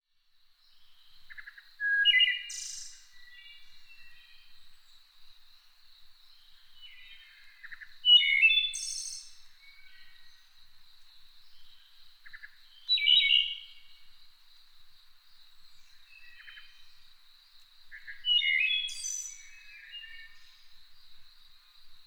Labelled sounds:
Wood Thrush (Hylocichla mustelina)
- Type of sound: song
- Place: Bear Hollow Mountain WMA, Franklin County, Tennessee, United States
- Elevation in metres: 537
- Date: 2008-05-17 18:16
- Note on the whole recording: counter-singing with a neighbor